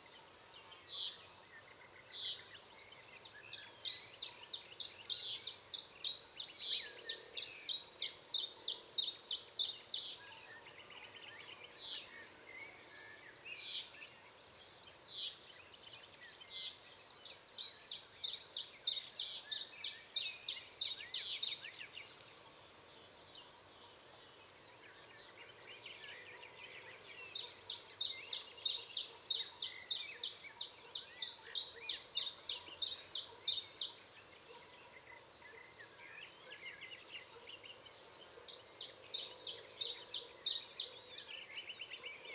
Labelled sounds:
Common Chiffchaff (Phylloscopus collybita)
- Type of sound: song